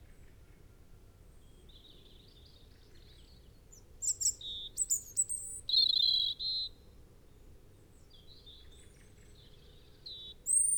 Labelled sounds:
European Robin (Erithacus rubecula)
- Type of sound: song